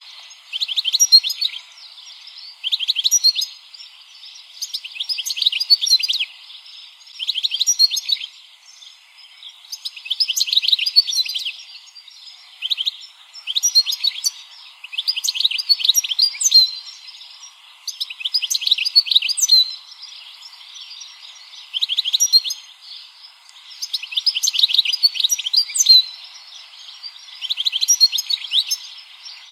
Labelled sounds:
European Goldfinch (Carduelis carduelis)
- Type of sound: song
- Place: El Rocio, Huelva, Andalusia, Spain
- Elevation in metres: 10
- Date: 2015-03-23 07:00